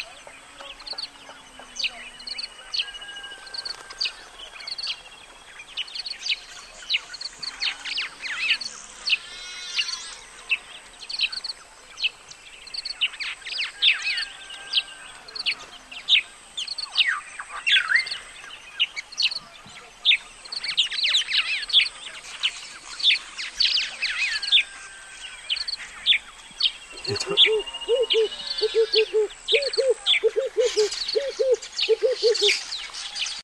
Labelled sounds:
Red-eyed Dove (Streptopelia semitorquata)